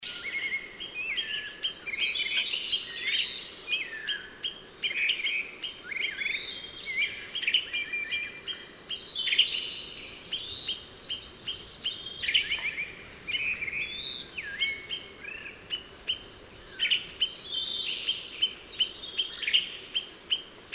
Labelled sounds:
White-throated Thrush (Turdus assimilis)
- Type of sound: song
- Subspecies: calliphthongus
- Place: Arroyo Hondo, Km 260 on Carretera 16 west of Yécora, Sonora, Mexico
- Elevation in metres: 1600
- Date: 2013-08-16 16:23